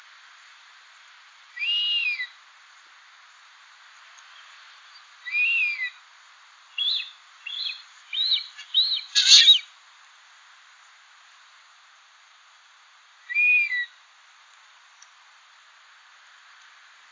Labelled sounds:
Nazca Booby (Sula granti)
- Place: Isla de la Plata, Manabí Province, Ecuador
- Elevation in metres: 90
- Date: 2021-09-12 13:26